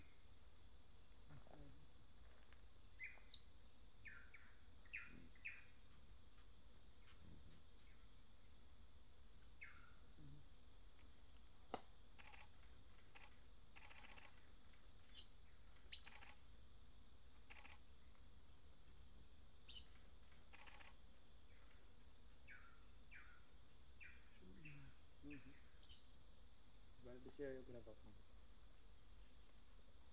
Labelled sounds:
Lesser Woodcreeper (Xiphorhynchus fuscus)
- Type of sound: call
- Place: Anhembi, São Paulo, Brazil
- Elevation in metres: 460
- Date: 2019-06-09 08:30